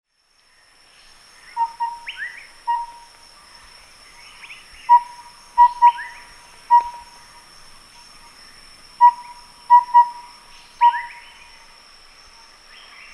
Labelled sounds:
Collared Owlet (Taenioptynx brodiei)
- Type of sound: song
- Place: Bokor, Cambodia
- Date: 2006-03-02